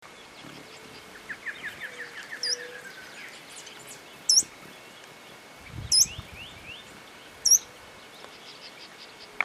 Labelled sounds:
Planalto Hermit (Phaethornis pretrei)
- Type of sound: song
- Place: Porto Estrela, Mato Grosso, Brazil
- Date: 2017-08-30 06:30